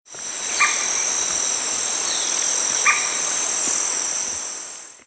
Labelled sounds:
Pompadour Cotinga (Xipholena punicea)
- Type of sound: call
- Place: Roura, Montagne des Chevaux, French Guiana
- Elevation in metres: 110
- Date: 2020-01-01 09:30